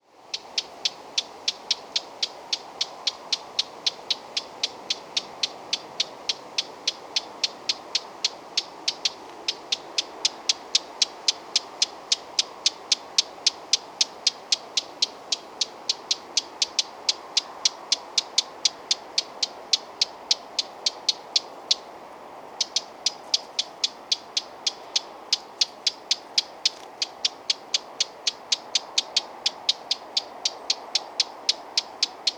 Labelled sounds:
Eastern Subalpine Warbler (Curruca cantillans)
- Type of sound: alarm call
- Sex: female
- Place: Saint-Martin-Lys, Aude, Occitanie, France
- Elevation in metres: 480
- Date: 2021-07-24 16:40